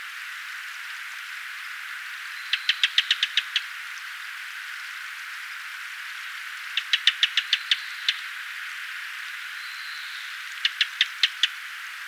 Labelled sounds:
Ring Ouzel (Turdus torquatus)